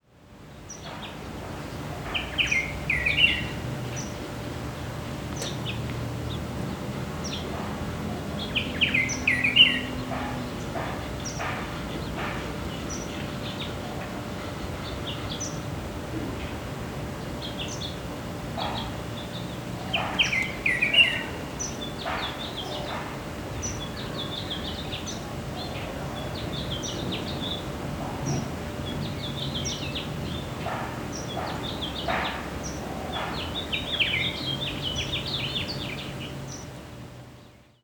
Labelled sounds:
Scott's Oriole (Icterus parisorum)
- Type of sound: song
- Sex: male
- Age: adult
- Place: Todos Santos, La Paz, Baja California Sur, Mexico
- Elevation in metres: 20
- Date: 2023-02-23 8:50